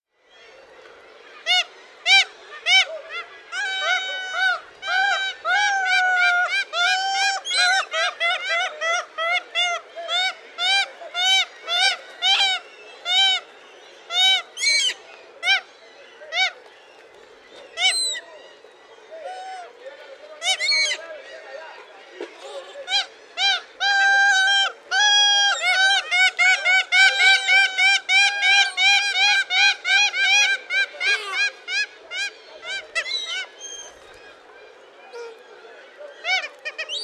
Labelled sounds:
Belcher's Gull (Larus belcheri)
- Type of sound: call
- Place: Paracas peninsula, Ica, Peru
- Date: 2008-08-11 15:00
- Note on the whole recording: ID certainty 100%. (Archiv. tape 539 side A track 173 seq. A)